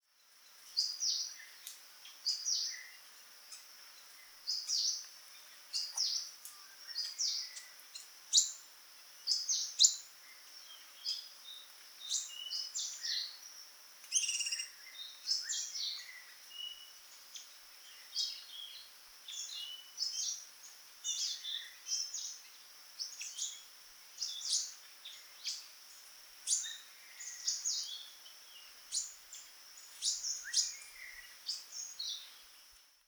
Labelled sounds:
Blyth's Leaf Warbler (Phylloscopus reguloides)
- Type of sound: call
- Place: Forest between Na Pe and Na Sao, Khamkeuth, Bolikhamsai, Laos
- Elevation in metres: 1200
- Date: 2024-01-27 12:15
- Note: Not 100% certain whether Claudia's Leaf Warbler can be safely ruled out - ID based on sound recording (not seen)